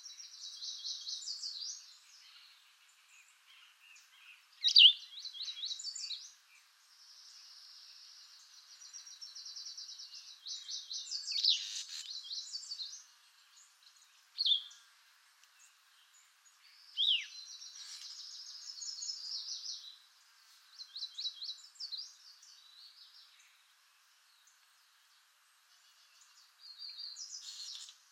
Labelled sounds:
Plumbeous Vireo (Vireo plumbeus)
- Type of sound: song